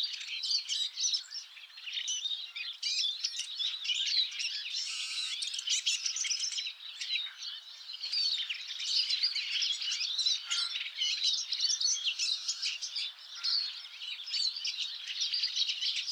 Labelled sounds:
Eurasian Siskin (Spinus spinus)